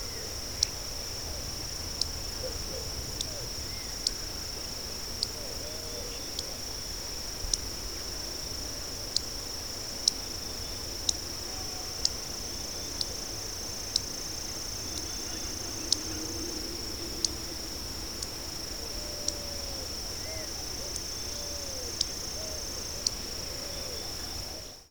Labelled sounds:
Wedge-tailed Grass Finch (Emberizoides herbicola)
- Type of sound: call